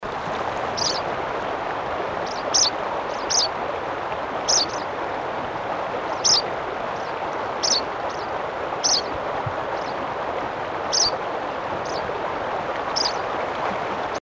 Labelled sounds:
Pallas's Reed Bunting (Emberiza pallasi)
- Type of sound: alarm call, call
- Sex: female
- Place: Okinsky District, Buryatiya Republits, Russian Federation
- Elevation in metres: 1900
- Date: 2016-07-15 13:00